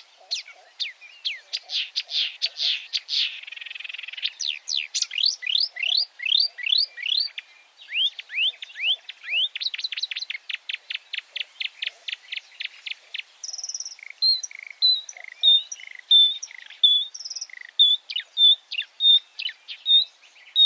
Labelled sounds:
Marsh Warbler (Acrocephalus palustris)
- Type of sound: song